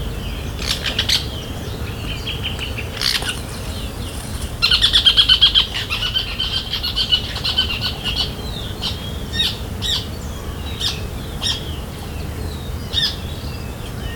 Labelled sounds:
Rufous Hornero (Furnarius rufus)
- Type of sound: begging call, song
- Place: Victoria, Entre Ríos, Argentina
- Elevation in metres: 10
- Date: 2018-10-14 18:00